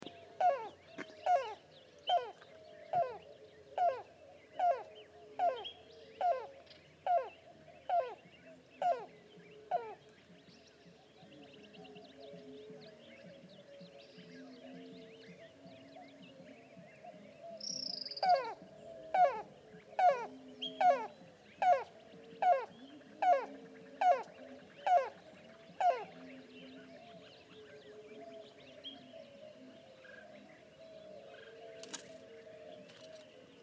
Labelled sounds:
Yellow-billed Cuckoo (Coccyzus americanus)
- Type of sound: song
- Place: Alamos, Sonora, Mexico
- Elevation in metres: 400
- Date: 2019-07-23 17:52
- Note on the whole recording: another two calling faintly in the background; singing from 3-6 m up inside a large mesquite tree, took off and resumed singing way off in the distance (not recorded); foraged once between songs; Rancho El Rincon road; a.k.a. C. a. occidentalis